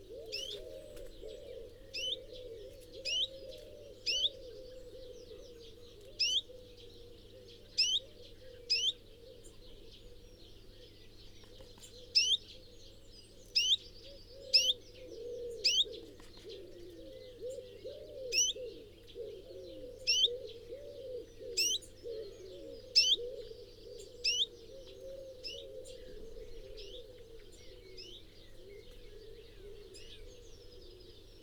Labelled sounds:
Common Chiffchaff (Phylloscopus collybita)
- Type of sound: call